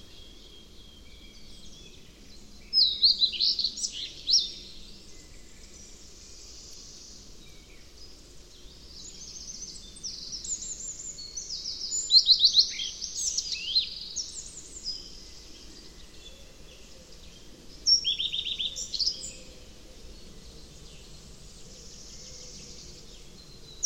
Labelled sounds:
Common Redstart (Phoenicurus phoenicurus)